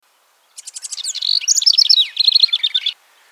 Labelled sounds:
House Wren (Troglodytes aedon)
- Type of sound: song
- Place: Lafayette, Boulder, Colorado, United States
- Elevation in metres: 1600
- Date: 2014-05-03 07:42
- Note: A House Wren singing from a tree